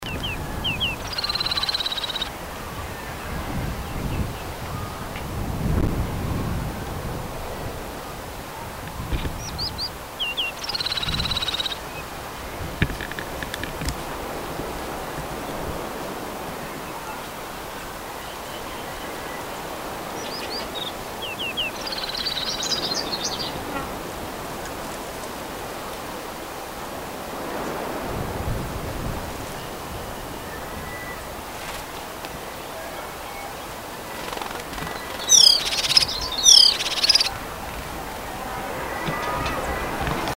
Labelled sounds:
Littoral Rock Thrush (Monticola imerina)
- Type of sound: song
- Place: Anakao, Madagascar
- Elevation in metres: 0
- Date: 2013-12-26 11:00